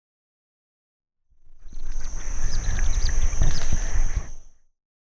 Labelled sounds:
Short-tailed Swift (Chaetura brachyura)
- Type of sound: flight call
- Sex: male
- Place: Ramal Seringal Cachoeira, Xapuri, Acre, Brazil
- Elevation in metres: 260
- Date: 2013-06-22 13:00
- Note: Seven individuals flying above pasture